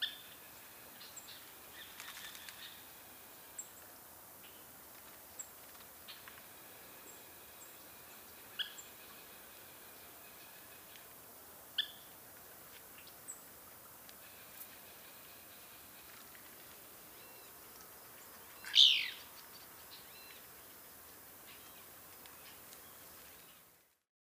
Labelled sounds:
Couch's Kingbird (Tyrannus couchii)